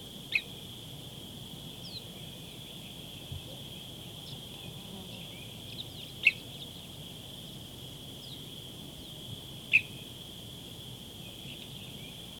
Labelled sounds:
Maranon Crescentchest (Melanopareia maranonica)
- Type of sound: call